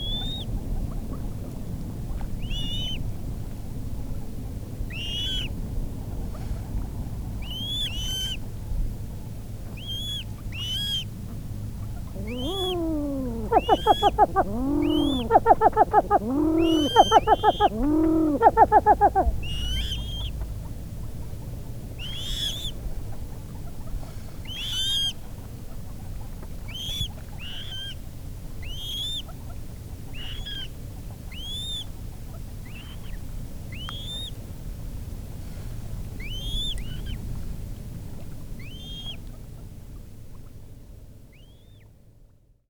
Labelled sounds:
Giant Coot (Fulica gigantea)
- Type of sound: call
- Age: adult, juvenile
- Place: Vado del rio Putana - Región de Antofagasta, Chile
- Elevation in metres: 4200
- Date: 2019-04-06 07:00
- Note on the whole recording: Contact calls between an adult and a pair of chicks. ZOOM0018_Tr1 - Tagua Gigante - Adult Chick Calls.WAV